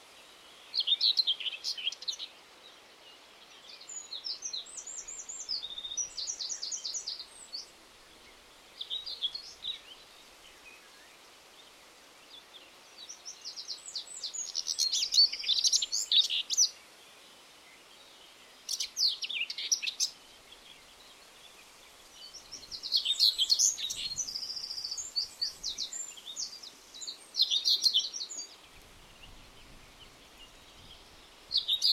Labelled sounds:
Common Whitethroat (Curruca communis)
- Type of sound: song